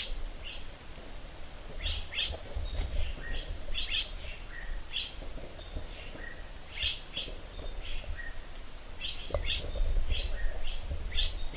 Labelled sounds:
Cachar Bulbul (Iole cacharensis)
- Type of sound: call